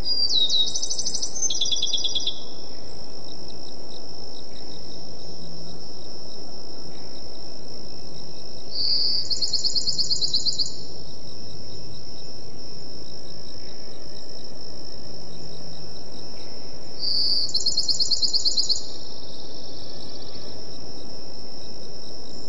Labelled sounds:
Bachman's Sparrow (Peucaea aestivalis)
- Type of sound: song